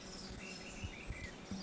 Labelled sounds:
Brown Trembler (Cinclocerthia ruficauda)
- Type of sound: call
- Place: Saba, Netherlands
- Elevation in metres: 500
- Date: 2013-02-28 07:30
- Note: Descending "reed-reed-rid-rid-reo!" series. Rec'd lightly west of same area as where XC214981 and XC214991 were recorded on a previous day. Two birds present. Only edited by removal from longer file. A distant bird can be heard scolding approximately 3.5 seconds before this in the original cut but noise terrible!